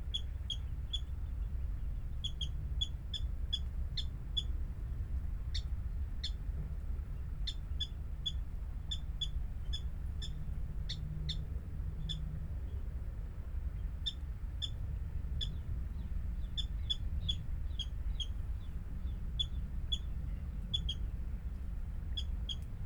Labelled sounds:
Water Rail (Rallus aquaticus)
- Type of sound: call